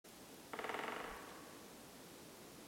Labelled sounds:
Great Spotted Woodpecker (Dendrocopos major)
- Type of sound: drumming
- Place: Meeksi Parish, Tartumaa, Estonia
- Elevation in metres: 40
- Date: 2015-02-24 08:00